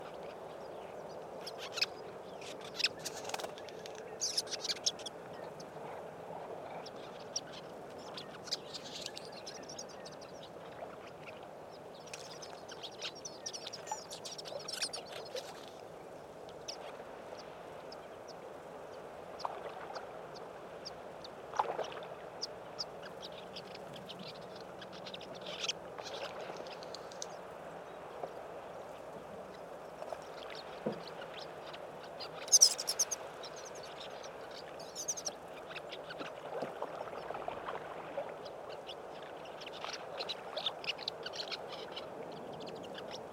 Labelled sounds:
Brown-throated Martin (Riparia paludicola)
- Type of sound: flight call
- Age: adult
- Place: Makana Local Municipality (near Makhanda), Western District, Eastern Cape, South Africa
- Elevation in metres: 600
- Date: 2021-07-09 08:00
- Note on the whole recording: A very large flock of Brown-throated Martins were skimming insects off the surface of the water in a large pan in the early morning in mid winter. In this recording you can hear their vocalisations and their soft splashing as they touch the surface of the water when skimming an insect